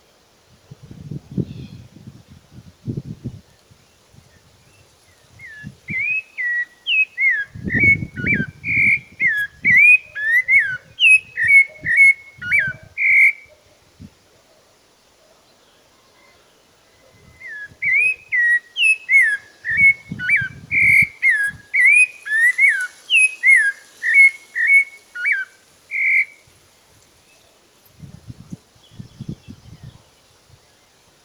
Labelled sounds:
Rufous-bellied Thrush (Turdus rufiventris)
- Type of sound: song